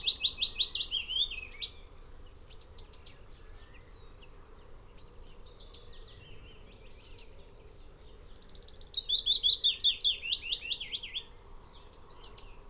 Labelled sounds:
Willow Warbler (Phylloscopus trochilus)
- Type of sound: song